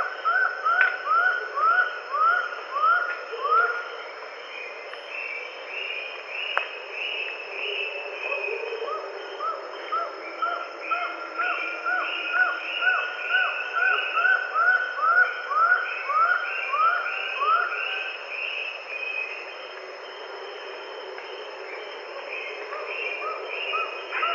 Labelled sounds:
Slaty-backed Forest Falcon (Micrastur mirandollei)
- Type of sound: song